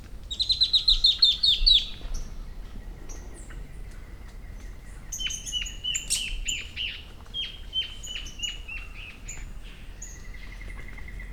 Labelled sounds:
Black-throated Antbird (Myrmophylax atrothorax)
- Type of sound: song
- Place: Rio San Isidro, Santa Cruz, BO, Bolivia
- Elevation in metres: 250
- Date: 2006-07-30 08:00
- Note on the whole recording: track T891. Habitat: Riverine Guadua bamboo. Perch height: 2m. Distance to observer: 10m. Id-ed by: Voice. Sex of main vocalizer: M. Number vocalizing: 1